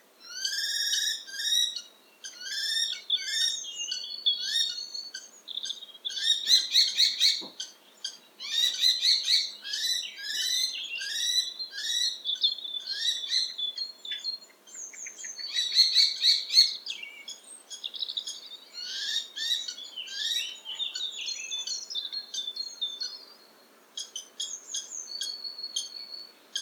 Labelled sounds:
Common Kestrel (Falco tinnunculus)
- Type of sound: call